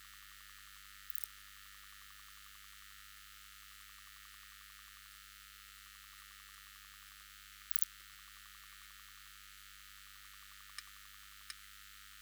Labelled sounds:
Dodecanese Bright Bush-cricket (Poecilimon deplanatus)